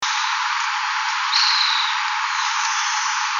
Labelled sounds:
Javan Trogon (Apalharpactes reinwardtii)
- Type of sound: call
- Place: Gunung Halimun National Park, Java, Indonesia
- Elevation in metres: 1000
- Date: 2012-11-03 10:00